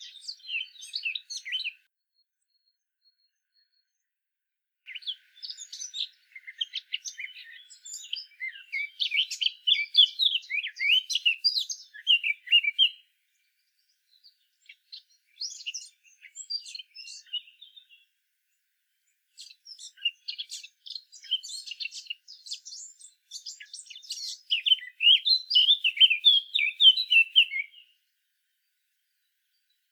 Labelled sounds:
Eurasian Blackcap (Sylvia atricapilla)
- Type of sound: song